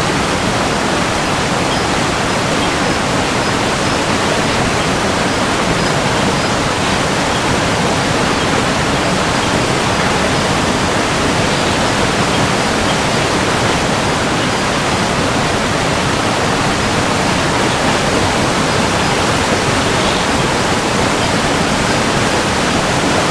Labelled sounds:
Torrent Duck (Merganetta armata)
- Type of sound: alarm calling